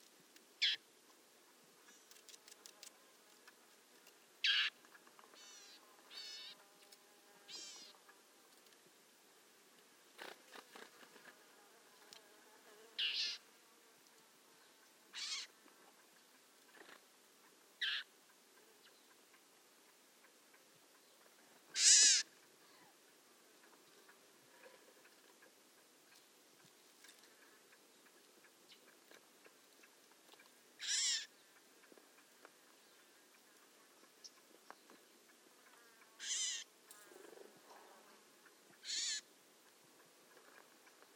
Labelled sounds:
Black-capped Gnatcatcher (Polioptila nigriceps)
- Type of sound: call